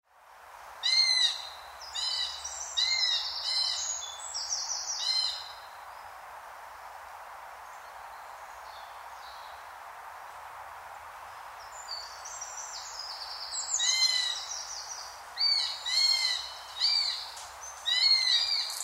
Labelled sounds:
Eurasian Sparrowhawk (Accipiter nisus)
- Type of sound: Calls of fledgelings
- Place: Netherlands Haagse Bos O, Den Haag, ZH, Netherlands
- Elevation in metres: 2
- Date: 2011-07-20 09:10